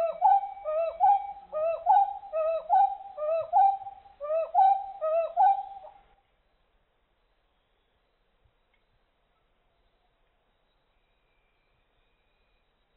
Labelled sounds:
Marbled Wood Quail (Odontophorus gujanensis)